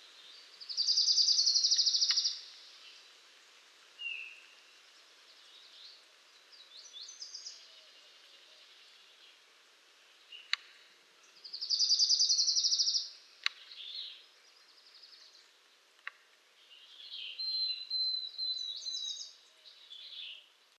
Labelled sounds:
Northern Beardless Tyrannulet (Camptostoma imberbe)
- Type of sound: call